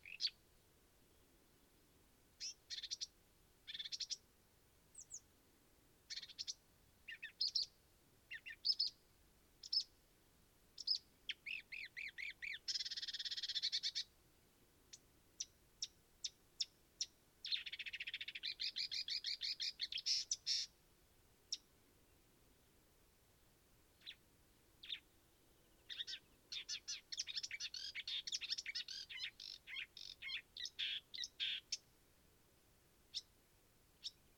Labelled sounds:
Marsh Warbler (Acrocephalus palustris)
- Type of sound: song